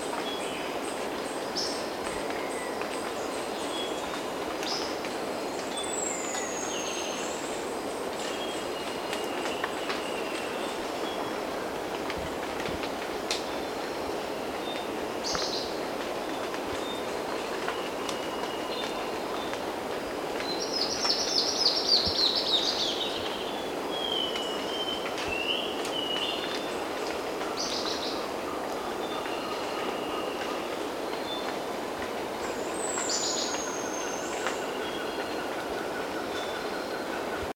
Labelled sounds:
Golden-crowned Spadebill (Platyrinchus coronatus)
- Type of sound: song